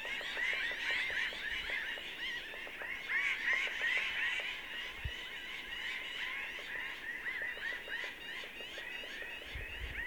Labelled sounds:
Pinyon Jay (Gymnorhinus cyanocephalus)
- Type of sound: call